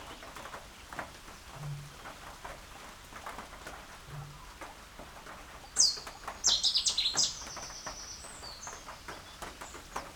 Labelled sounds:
Cetti's Warbler (Cettia cetti)
- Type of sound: song